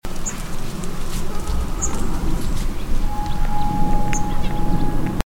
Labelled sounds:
American Yellow Warbler (Setophaga aestiva)
- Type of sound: flight call
- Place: Rocky Point Bird Observatory, Metchosin, Vancouver Island, BC, Canada
- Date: 2012-09-03 10:15